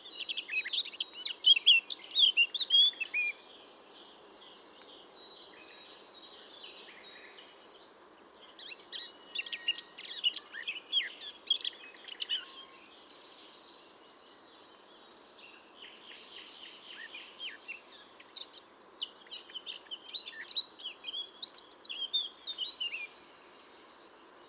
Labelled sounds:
Eurasian Blackcap (Sylvia atricapilla)